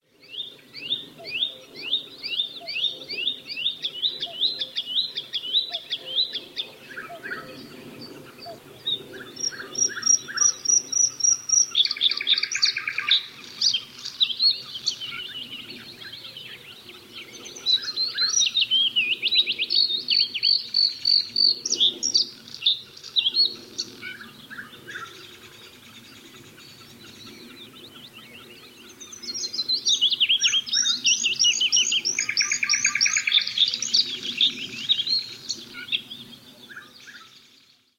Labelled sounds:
Bluethroat (Luscinia svecica)
- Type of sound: song
- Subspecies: cyanecula
- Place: Barwik, Biebrza Marshes, Poland
- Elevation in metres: 100
- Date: 2009-07-02 07:00